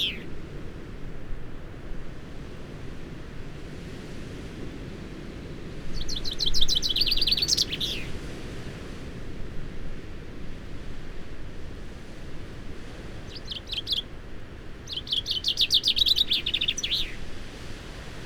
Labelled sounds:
Common Chaffinch (Fringilla coelebs)